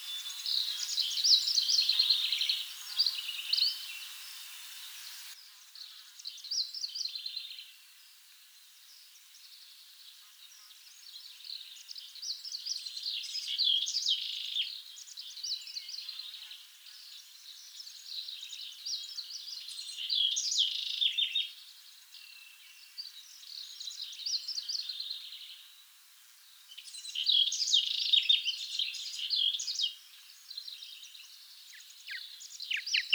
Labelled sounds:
American Dusky Flycatcher (Empidonax oberholseri)
- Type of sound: song